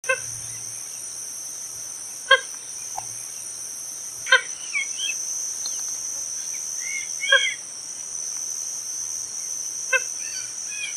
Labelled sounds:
Purple Gallinule (Porphyrio martinica)
- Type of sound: song
- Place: Santa Rita do Novo Destino, Goiás, Chácara Jayrson, Brazil
- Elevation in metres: 500
- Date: 2018-11-16 6:50